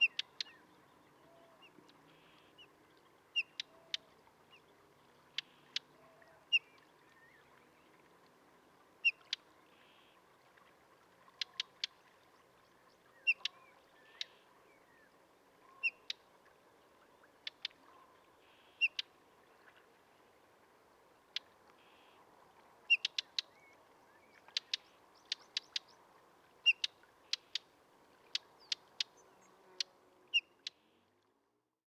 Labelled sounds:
Whinchat (Saxicola rubetra)
- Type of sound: alarm call